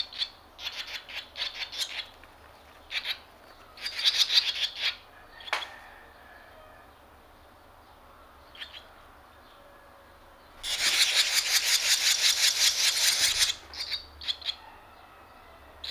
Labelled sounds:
Barn Swallow (Hirundo rustica)
- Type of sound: begging call